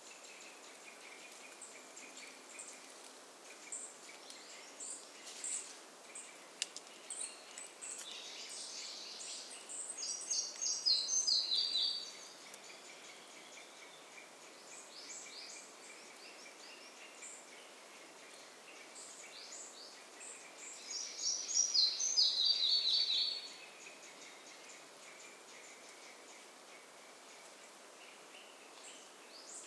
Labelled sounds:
Red-breasted Flycatcher (Ficedula parva)
- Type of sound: song